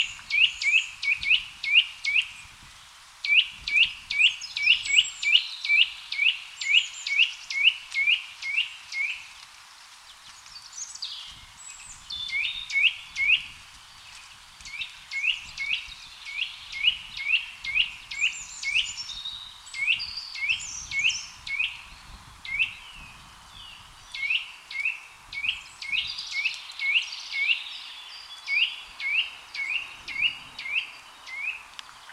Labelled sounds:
Eurasian Nuthatch (Sitta europaea)
- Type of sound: call
- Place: Hall, Brummen, Gelderland, Netherlands
- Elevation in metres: 20
- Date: 2019-04-08 10:00